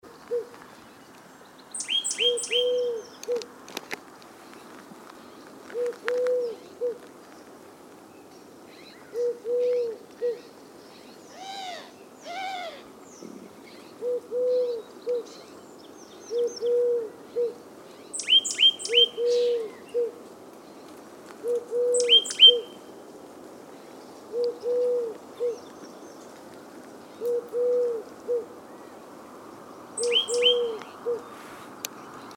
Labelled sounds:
Eurasian Collared Dove (Streptopelia decaocto)
- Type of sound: call, song
- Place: Pinnacles National Park, San Benito County, California, United States
- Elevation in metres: 480
- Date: 2019-05-20 15:00